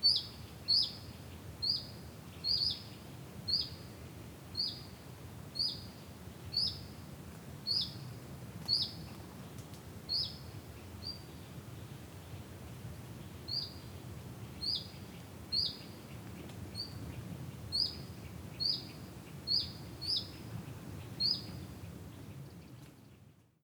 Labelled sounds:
Common Chiffchaff (Phylloscopus collybita)